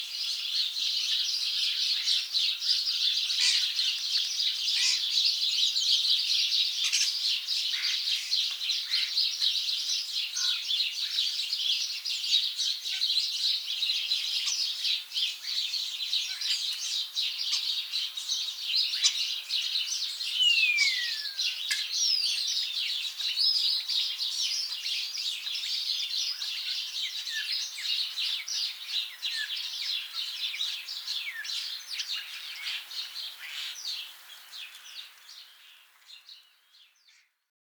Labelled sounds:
House Sparrow (Passer domesticus)
- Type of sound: song
- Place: Kirchstr. 23, Hagenheim/Hofstetten, near Landsberg, Oberbayern, Bayern, Germany
- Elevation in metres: 650
- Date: 2021-02-21 08:40
- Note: swelling up group song of about 40 Sparrows, sitting on a long hedge in the sun. Cut of a longer recording with Starlings